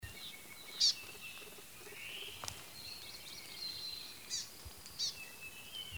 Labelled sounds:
Hawaii Amakihi (Chlorodrepanis virens)
- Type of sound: call
- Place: Hakalau NWR, E slope Mauna Kea, Hawai'i (Big Island), HA, United States
- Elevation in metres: 1900
- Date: 2007-03-25 14:15
- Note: Natural call just before taking flight